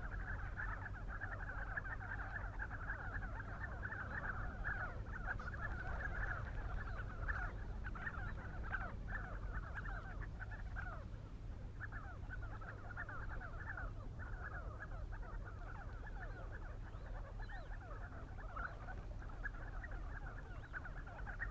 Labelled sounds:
Spotted Sandgrouse (Pterocles senegallus)
- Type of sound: call